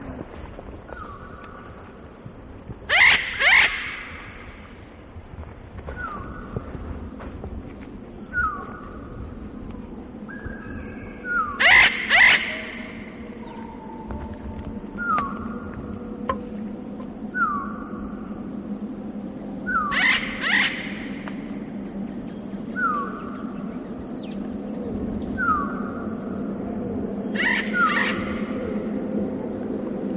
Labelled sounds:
Eclectus Parrot (Eclectus roratus)
- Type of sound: song
- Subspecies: pectoralis
- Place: Amamapare, Freeport, Papua, Indonesia
- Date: 2002-04-19 08:25